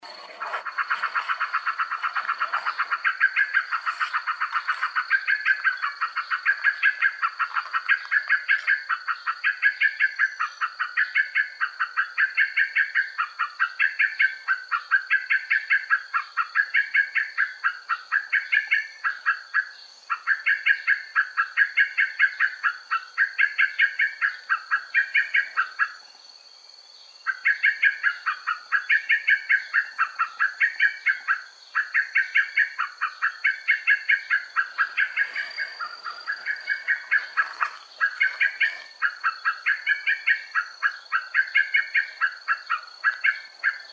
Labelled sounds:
Little Greenbul (Eurillas virens)
- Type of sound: call
- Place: northern section along road, Kibale Forest, W Uganda, Uganda
- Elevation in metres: 1400
- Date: 2015-03-06 08:52
- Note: Calling from a partially hidden perch close to the ground. Habitat: primary evergreen forest